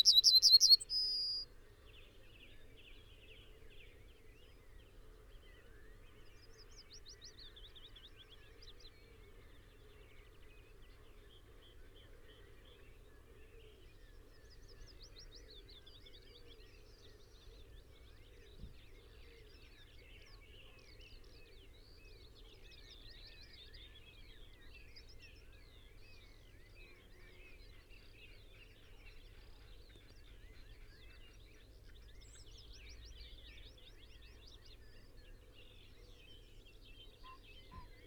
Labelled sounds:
Yellowhammer (Emberiza citrinella)
- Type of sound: song